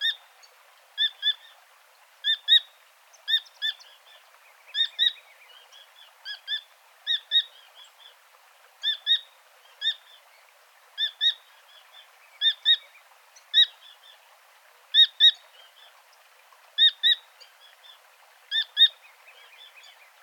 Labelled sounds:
Mouse-colored Tapaculo (Scytalopus speluncae)
- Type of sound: call